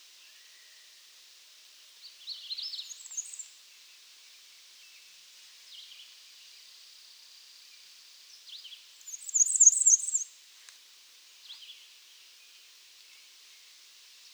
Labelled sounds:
Bay-breasted Warbler (Setophaga castanea)
- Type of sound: song